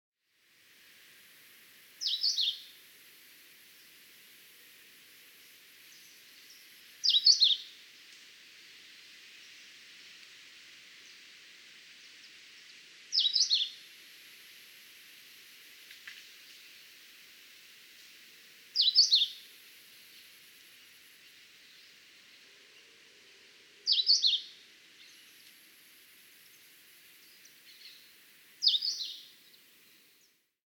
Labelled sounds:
Lesser Greenlet (Pachysylvia decurtata)
- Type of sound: song
- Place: Fort Sherman - San Lorenzo road, Panama
- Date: 2015-03-06 09:00
- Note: ID certainty 70%. Or Golden-fronted Greenlet?